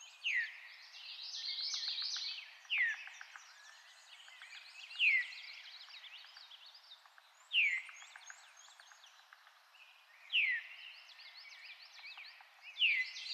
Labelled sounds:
Veery (Catharus fuscescens)